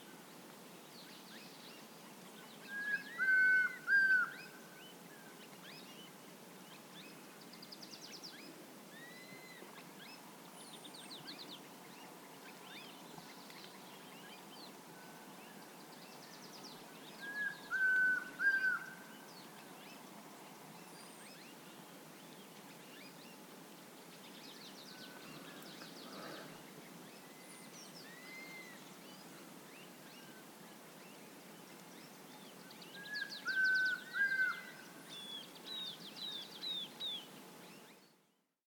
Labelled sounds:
Dusky-capped Flycatcher (Myiarchus tuberculifer)
- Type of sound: call